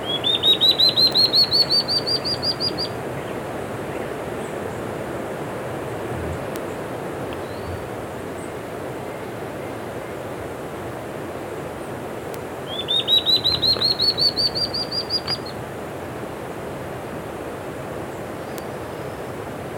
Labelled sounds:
Crescent-faced Antpitta (Grallaricula lineifrons)
- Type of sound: song